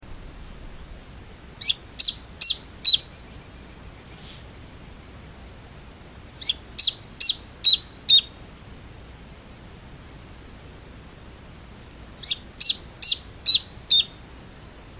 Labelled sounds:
Freckle-breasted Thornbird (Phacellodomus striaticollis)
- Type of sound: call
- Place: Banhado do Maçarico region, Rio Grande, Rio Grande do Sul, Brazil
- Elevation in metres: 2
- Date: 2011-07-11 9:00
- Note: After playback; in bushes amidst grasslands and wetlands